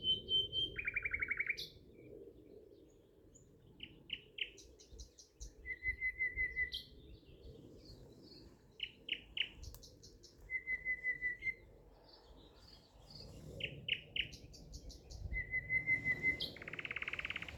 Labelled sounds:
Thrush Nightingale (Luscinia luscinia)